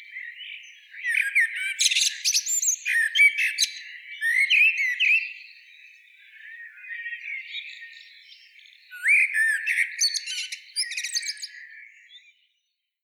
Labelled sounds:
Common Blackbird (Turdus merula)
- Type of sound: song